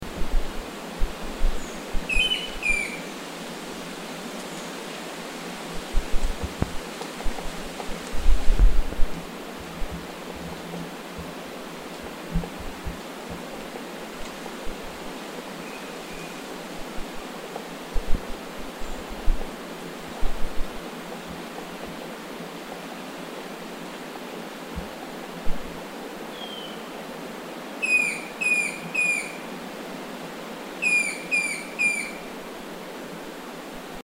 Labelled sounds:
Yellow-browed Woodpecker (Piculus aurulentus)
- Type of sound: song
- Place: Itararé, São Paulo, Brazil
- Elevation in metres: 750
- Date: 2011-08-31 07:00